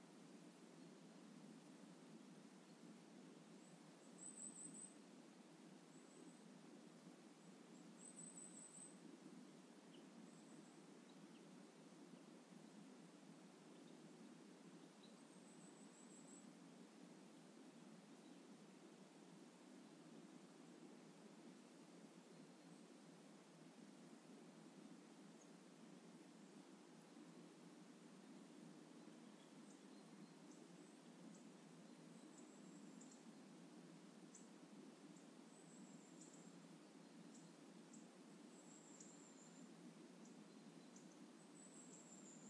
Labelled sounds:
Goldcrest (Regulus regulus)
- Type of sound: call